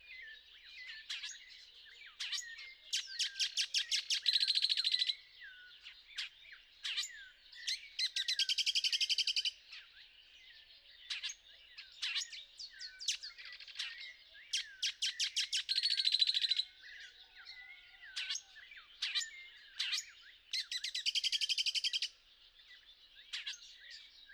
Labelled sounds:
White-throated Towhee (Melozone albicollis)
- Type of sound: song